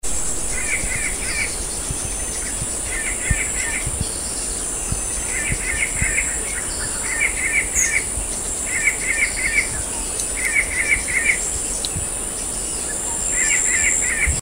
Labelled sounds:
Yellow-browed Camaroptera (Camaroptera superciliaris)
- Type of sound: song
- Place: Antwikwaa, Kakum National Park, Ghana
- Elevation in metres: 100
- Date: 2010-03-04
- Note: In open farmbush habitat